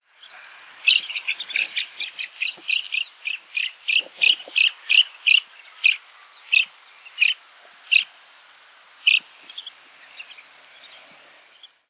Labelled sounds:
Pectoral Sandpiper (Calidris melanotos)
- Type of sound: flight call
- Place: St. Paul Island, Alaska, United States
- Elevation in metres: 4
- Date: 2012-08-28 12:00